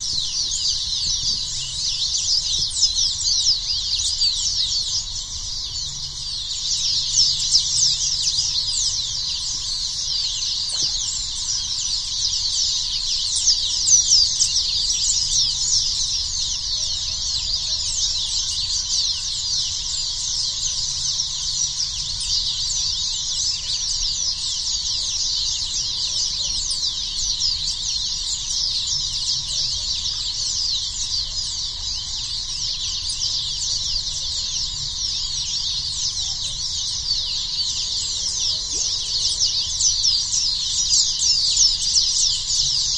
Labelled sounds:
Ruddy-breasted Seedeater (Sporophila minuta)
- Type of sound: call
- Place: Pijijiapan, Chiapas, Mexico
- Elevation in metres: 0
- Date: 2017-09-05 06:30
- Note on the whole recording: wildtronics mono amplified DR 05 roost